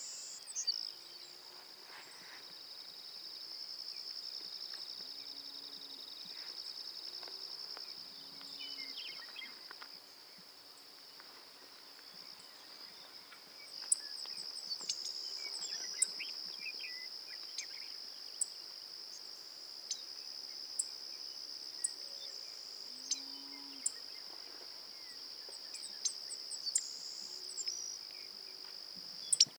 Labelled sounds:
Savannah Sparrow (Passerculus sandwichensis)